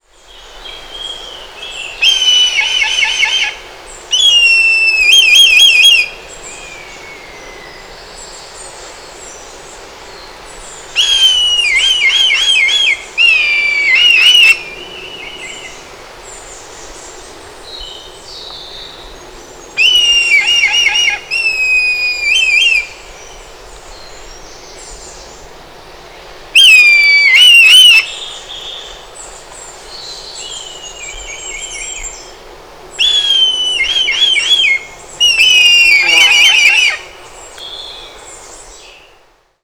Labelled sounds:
Red Kite (Milvus milvus)
- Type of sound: call
- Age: juvenile
- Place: East Hertfordshire District, Hertfordshire, England, United Kingdom
- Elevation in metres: 90
- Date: 2023-06-07 11:23
- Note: calls by fledglings in tree top, making short flights, adults in flight answering